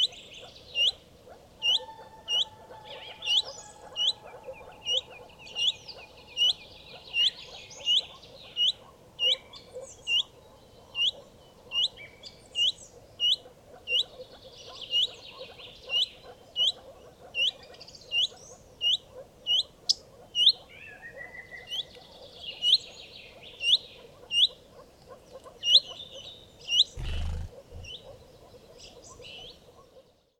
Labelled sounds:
Common Redstart (Phoenicurus phoenicurus)
- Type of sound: call